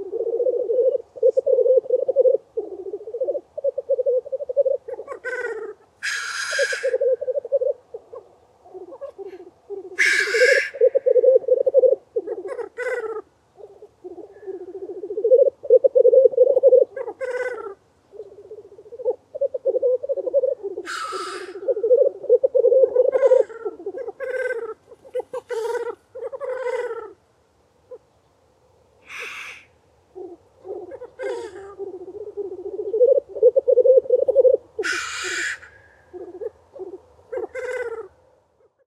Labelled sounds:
Black Grouse (Lyrurus tetrix)
- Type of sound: song